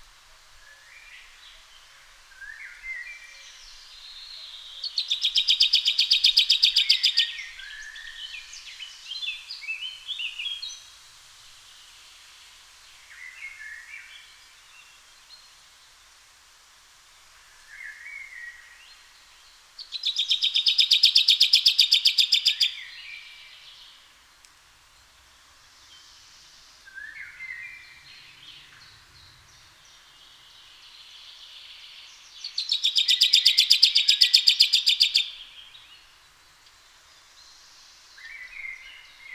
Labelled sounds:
Common Chaffinch (Fringilla coelebs)